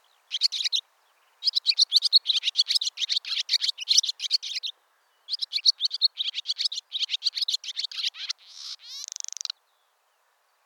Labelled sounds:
Barn Swallow (Hirundo rustica)
- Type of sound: song
- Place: Närsholmen, Gotland, Sweden
- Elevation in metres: 0
- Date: 2015-05-25 13:07
- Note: Song from a bird sitting on the roof of a fishing hut. Sunny, windy